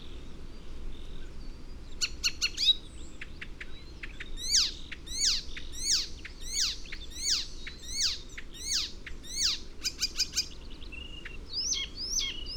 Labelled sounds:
Icterine Warbler (Hippolais icterina)
- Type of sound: song